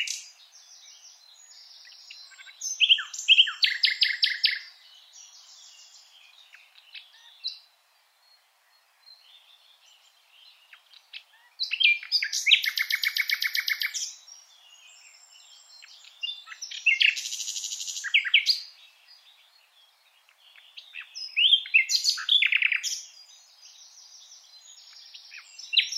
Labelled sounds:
Common Nightingale (Luscinia megarhynchos)
- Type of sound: song